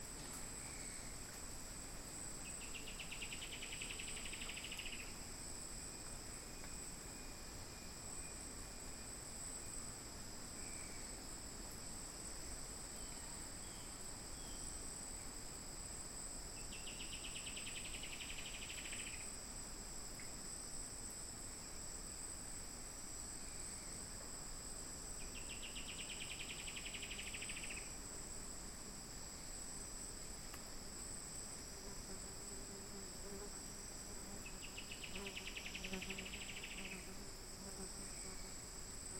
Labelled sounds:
Pygmy Antwren (Myrmotherula brachyura)
- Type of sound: song
- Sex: male
- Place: Saul, St Laurent Du Maroni, French Guiana
- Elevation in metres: 210
- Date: 2012-09-13 12:02
- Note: Distance to mic. 10m. Directly above in subcanopy, in gallery forest along Crique Limonade